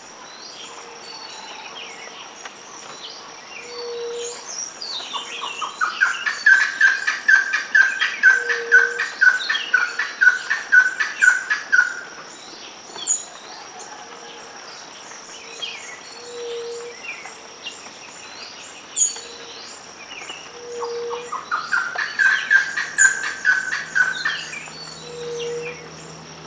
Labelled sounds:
Brown Wood Rail (Aramides wolfi)
- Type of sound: song